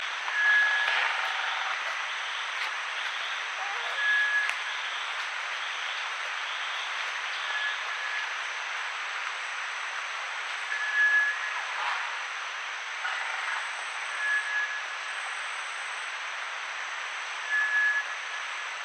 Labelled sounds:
Cinereous Tinamou (Crypturellus cinereus)
- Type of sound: song
- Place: Roura, Beauséjour, French Guiana
- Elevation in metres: 110
- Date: 2018-03-11 11:00
- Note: Semi-open area